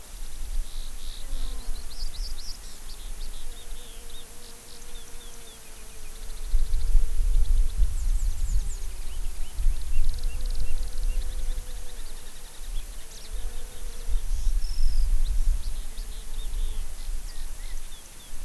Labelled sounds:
Plumbeous Seedeater (Sporophila plumbea)
- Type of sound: song
- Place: Parque Nacional Serra da Canastra, São Roque de Minas, MG, Brazil
- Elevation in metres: 1100
- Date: 2017-02-20 18:00
- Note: Recorder: Songmeter SM2+ / Microphone: SMX-II / Amplified by factor 14.0 with Raven Pro 1.6 software. Data used in the recorder's undergraduate thesis. Universidade Federal do Rio Grande do Norte, Brazil. Part of the sound collection of the Laboratory of Bioacoustics (LaB), UFRN, Brazil